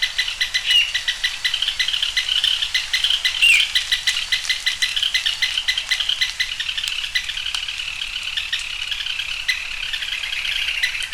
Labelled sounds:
Great Xenops (Megaxenops parnaguae)
- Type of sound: song